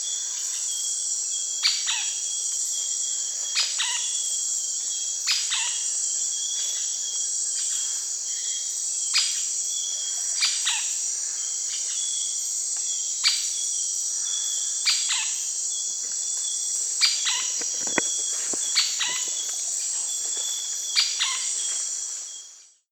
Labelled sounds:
Olive-backed Foliage-gleaner (Automolus infuscatus)
- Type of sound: call
- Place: Reserva Natural Palmarí, Rio Javarí, AM, Brazil
- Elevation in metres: 80
- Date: 2020-09-20 17:30